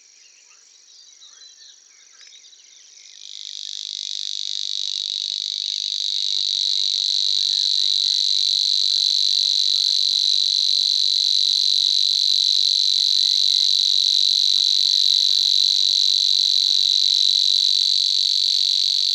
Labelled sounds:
Savi's Warbler (Locustella luscinioides)
- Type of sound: song